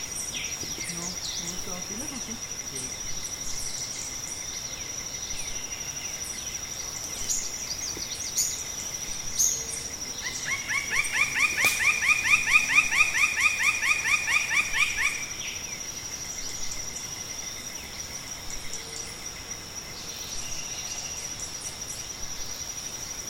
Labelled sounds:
Lineated Woodpecker (Dryocopus lineatus)
- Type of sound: song
- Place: Guaduas, Cundinamarca, Colombia
- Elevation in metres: 1400
- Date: 2017-02-12 06:30
- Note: One individual vocalizing in a exposed trunk at canopy on forest interior. Recording distance was 8 meters